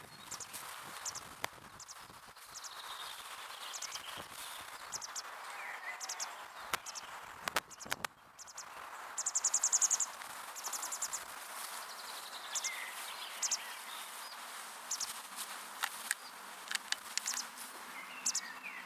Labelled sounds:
White Wagtail (Motacilla alba)
- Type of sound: begging call
- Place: Verkių seniūnija (near Vilnius), Vilniaus miesto savivaldybė, Vilnius County, Lithuania
- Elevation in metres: 110
- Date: 2014-06-23 16:50